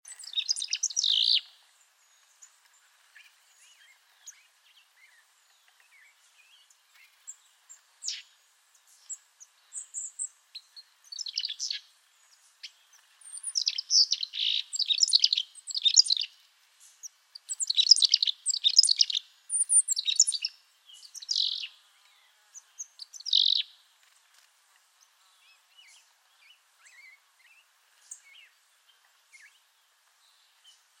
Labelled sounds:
Mexican Chickadee (Poecile sclateri)
- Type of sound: call, song
- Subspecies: eidos
- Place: Crest Trail, Chiricahua Mountains, United States
- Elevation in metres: 2600
- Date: 2020-08-14 10:46